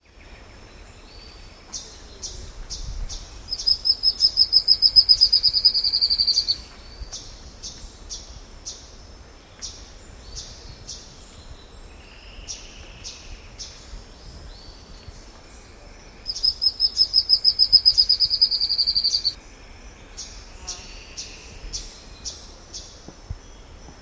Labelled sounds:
Roraiman Antbird (Myrmelastes saturatus)
- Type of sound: song
- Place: La Escalera, Bolívar, Venezuela
- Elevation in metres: 1400
- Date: 2015-02-06 00:00